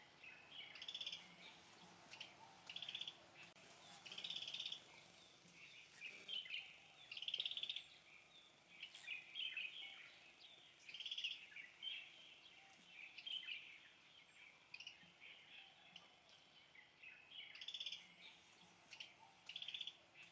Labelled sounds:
Narcissus Flycatcher (Ficedula narcissina)
- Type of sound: call
- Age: adult
- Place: Dongtan Nature Reserve, Chongming Island, Shanghai, China
- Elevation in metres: 0
- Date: 2017-04-12 05:58